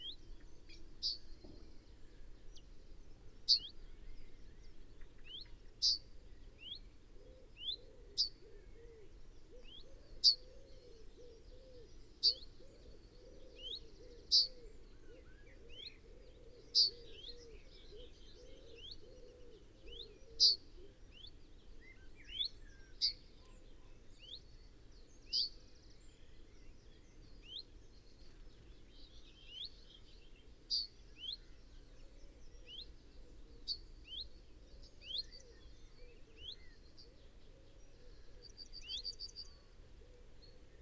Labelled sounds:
Common Chiffchaff (Phylloscopus collybita)
- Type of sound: call
- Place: Ryedale District (near Helperthorpe), North Yorkshire, England, United Kingdom
- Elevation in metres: 80
- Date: 2022-05-29 06:48